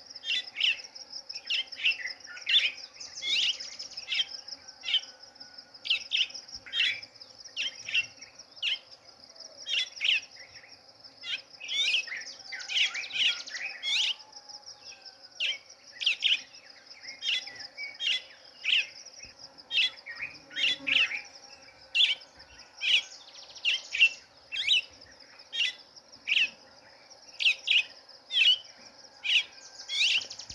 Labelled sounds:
Violet-backed Starling (Cinnyricinclus leucogaster)